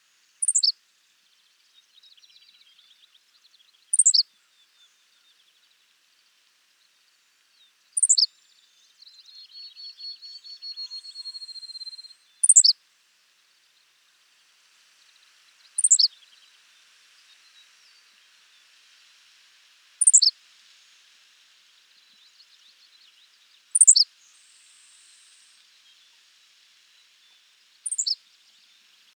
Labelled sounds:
Henslow's Sparrow (Centronyx henslowii)
- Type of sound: song